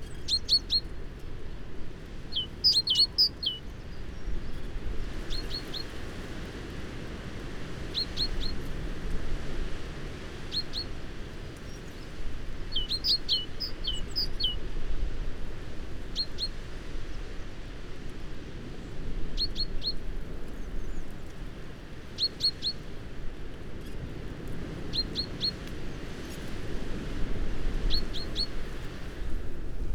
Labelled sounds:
Great Tit (Parus major)
- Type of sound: song